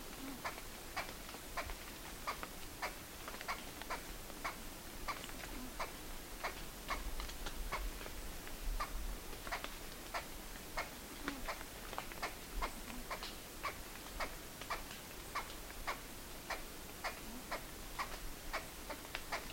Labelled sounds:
Andean Guan (Penelope montagnii)
- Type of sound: call